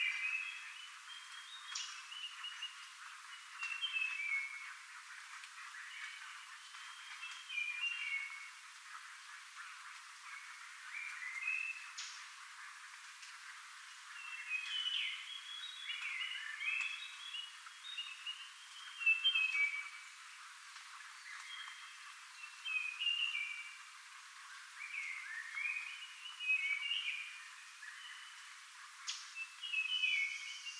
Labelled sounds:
Olive-flanked Ground Robin (Cossypha anomala)
- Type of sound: song